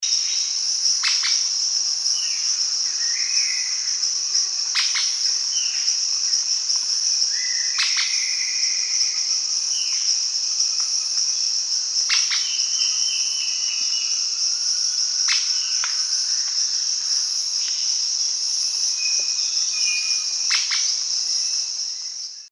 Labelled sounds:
Olive-backed Foliage-gleaner (Automolus infuscatus)
- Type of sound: call
- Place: Reserva Extrativista Alto Juruá. Foz do Tejo, Brazil
- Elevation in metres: 220
- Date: 1999-09-30 07:20
- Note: Terra firme forest. After playback of song